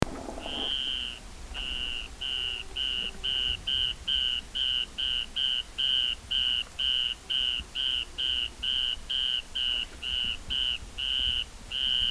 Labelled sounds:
Ocellated Crake (Micropygia schomburgkii)
- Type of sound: call
- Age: adult
- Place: Pompéu, Minas Gerais, Brazil
- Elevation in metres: 700
- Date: 2022-03-04 16:30